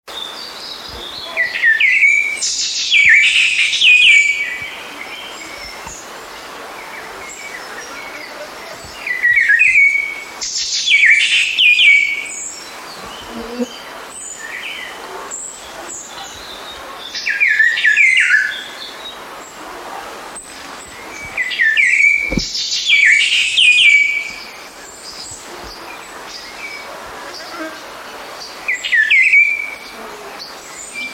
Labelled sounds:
Malia (Malia grata)
- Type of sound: song
- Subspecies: stresemanni
- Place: Sulawesi; Lore Lindu NP, near Dongi-dongi, Indonesia
- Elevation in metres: 1700
- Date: 1989-07-23 09:30